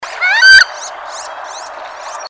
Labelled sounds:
Wood Duck (Aix sponsa)
- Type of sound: call
- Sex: female, male
- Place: Valley Forge National Historic Park (near Phoenixville), Montgomery, Pennsylvania, United States
- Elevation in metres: 20
- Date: 2014-03-16 09:09